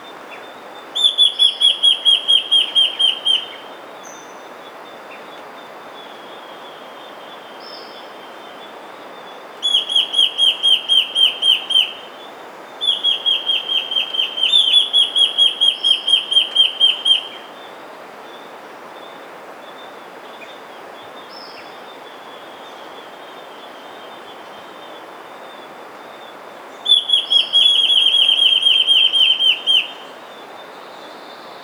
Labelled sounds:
Zeledon's Antbird (Percnostola zeledoni)
- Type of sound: song
- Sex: female, male
- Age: adult
- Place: Alajuela, Provincia de Alajuela, Costa Rica
- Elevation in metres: 950
- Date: 2024-02-10 07:00